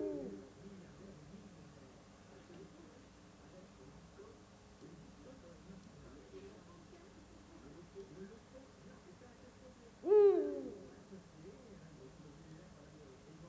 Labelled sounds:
Eurasian Eagle-Owl (Bubo bubo)
- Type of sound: song